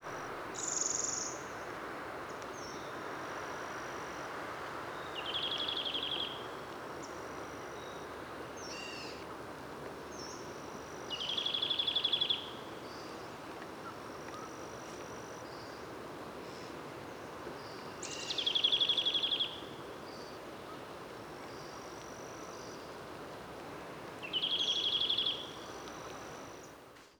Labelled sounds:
Chestnut-vented Nuthatch (Sitta nagaensis)
- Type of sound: call
- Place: Da Lat area, Lam Dong Province, Vietnam
- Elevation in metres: 1500
- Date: 2013-01-06 08:49